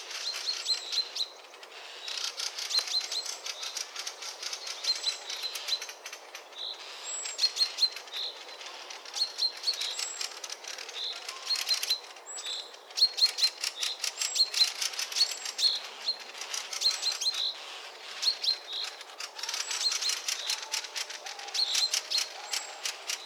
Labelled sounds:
Fieldfare (Turdus pilaris)
- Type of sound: alarm call